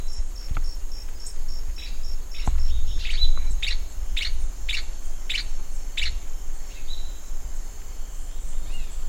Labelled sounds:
Golden-winged Tody-Flycatcher (Poecilotriccus calopterus)
- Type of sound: song
- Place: Shaime cutoff road, Zamora-Chinchipe, Ecuador
- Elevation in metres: 950
- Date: 2014-02-06 11:30